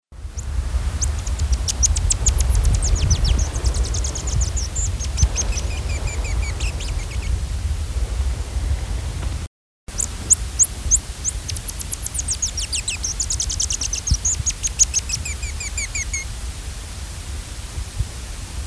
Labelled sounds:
Blue-throated Hillstar (Oreotrochilus cyanolaemus)
- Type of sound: song
- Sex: male
- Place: Loja: 5 km E Cerro Arcos, Ecuador
- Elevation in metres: 3380
- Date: 2018-04-07 11:20
- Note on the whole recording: Oreotrochilus cyanolaemus described 2018 (Auk 135: 1146-1171). Strongly territorial male from perch and in flight. Chuquiraga jussieui stand in open country with scattered bushes